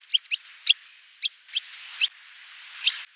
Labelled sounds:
Sanderling (Calidris alba)
- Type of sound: alarm call
- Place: Trappola near Principina a Mare, Grosseto, Tuscany, Italy
- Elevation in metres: 0
- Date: 2006-09-30 18:00
- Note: Bird flushed